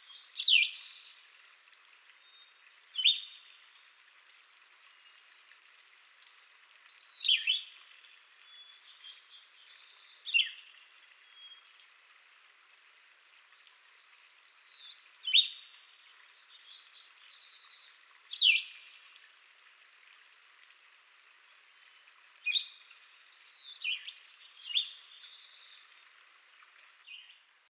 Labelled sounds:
Plumbeous Vireo (Vireo plumbeus)
- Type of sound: song